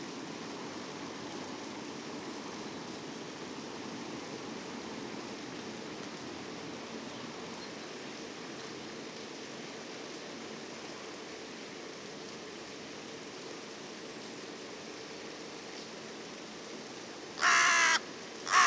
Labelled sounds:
Carrion Crow (Corvus corone)
- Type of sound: call